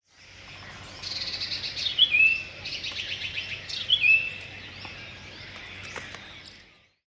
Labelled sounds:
Common Iora (Aegithina tiphia)
- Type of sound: call
- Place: Bardiya National Park, Bardiya, Lumbini Province, Nepal
- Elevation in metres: 170
- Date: 2023-02-26 07:30